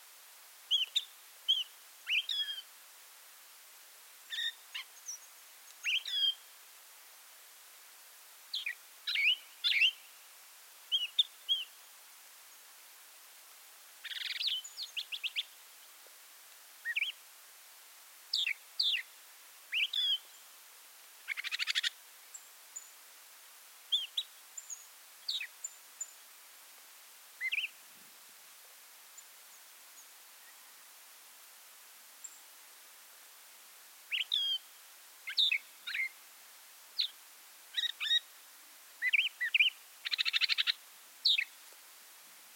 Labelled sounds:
Crissal Thrasher (Toxostoma crissale)
- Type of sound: song